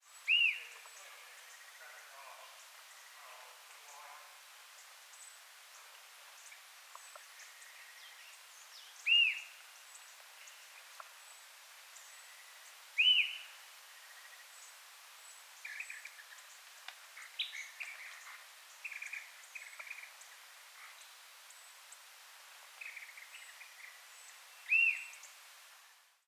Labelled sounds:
Chilean Elaenia (Elaenia chilensis)
- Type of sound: call
- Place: Calilegua NP, Jujuy, Argentina
- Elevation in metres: 1700
- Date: 2017-11-16 14:00
- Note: Two birds moving in the edge of the forest